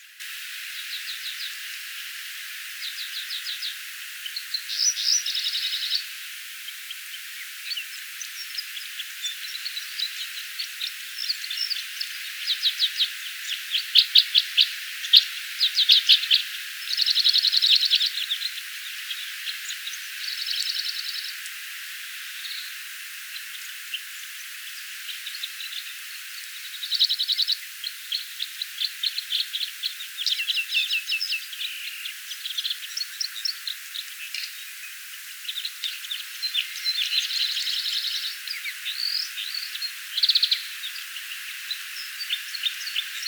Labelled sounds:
Two-barred Crossbill (Loxia leucoptera)
- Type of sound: call, song
- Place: Grønnåsen kirke, Tromsø, Troms Og Finnmark, Norway
- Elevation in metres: 80
- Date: 2020-04-08 11:00
- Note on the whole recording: Mixpre3 II & Telinga MK2 directed to a clump of trees ab 60 meters away. Full gain 32 bit float file and then normalized in Audition and further edit in Audicity